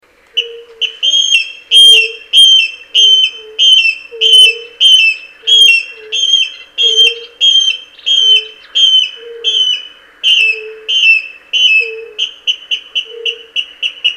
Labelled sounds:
Water Rail (Rallus aquaticus)
- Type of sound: call
- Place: Sand mine John (Piaskarnia Janówek), Poland
- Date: 2012-05-28 21:46